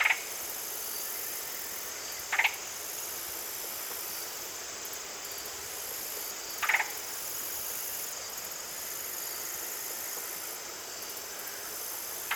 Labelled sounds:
Red-headed Woodpecker (Melanerpes erythrocephalus)
- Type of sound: call